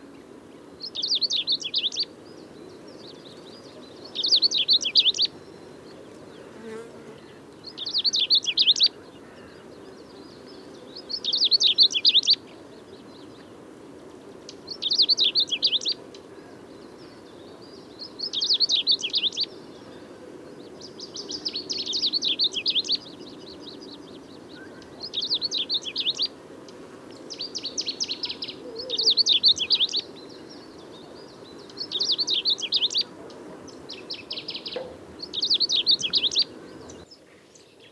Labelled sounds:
Long-tailed Rosefinch (Carpodacus sibiricus)
- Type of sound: song